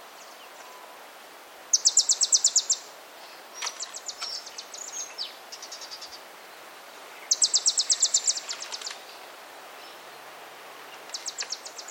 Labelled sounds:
Rote Myzomela (Myzomela irianawidodoae)
- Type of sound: song
- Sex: male
- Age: adult
- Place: Daurendale, Rote island, Nusa Tenggara Timur, Indonesia
- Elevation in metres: 30
- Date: 2013-12-12 15:30
- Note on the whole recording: A male singing nearby and a congener counter-singing more distantly, around a nesting site in woodland (some background species in between 11"-17", 26"-29", 35"-38" & 49"-1'21") One of my representative sound recordings contributing to clarify the difference with the Myzomela taxon from adjacent Sumba Island. My first acknowledged contribution to describe a new taxon to science: Rote Myzomela to be considered a distinct species (Prawiradilaga et al. 2017)